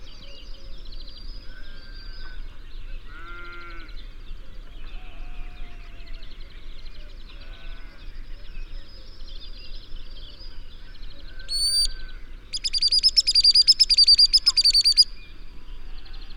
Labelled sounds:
Common Sandpiper (Actitis hypoleucos)